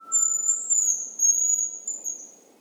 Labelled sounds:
Hazel Grouse (Tetrastes bonasia)
- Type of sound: song
- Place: Mirnoye, Turukhansky District, Krasnoyarsk Krai, Russian Federation
- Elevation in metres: 20
- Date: 2017-06-04 23:30